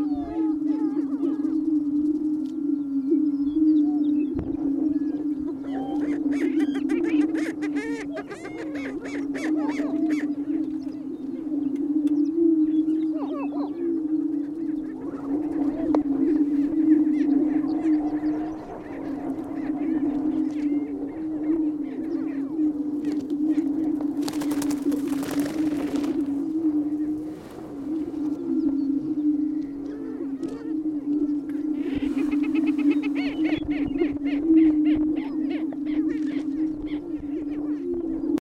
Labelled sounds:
Greater Prairie Chicken (Tympanuchus cupido)